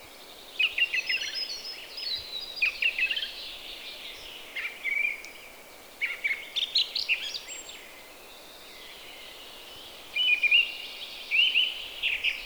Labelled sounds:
Song Thrush (Turdus philomelos)
- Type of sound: song